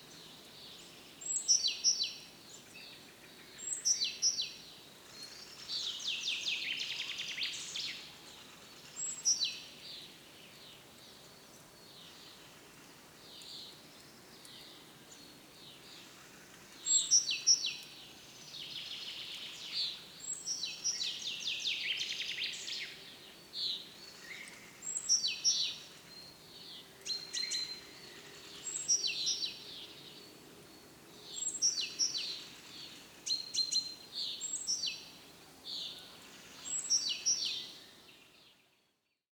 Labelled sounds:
Great Tit (Parus major)
- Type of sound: alarm call